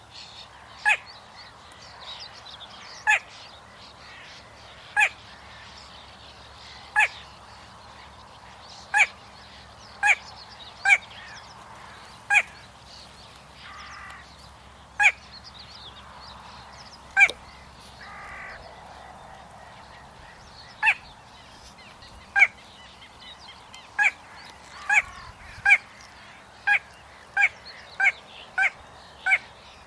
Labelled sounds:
Little Crake (Zapornia parva)
- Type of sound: song
- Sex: male
- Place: Laeva Parish, Tartu maakond, Estonia
- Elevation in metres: 40
- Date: 2015-06-10 07:30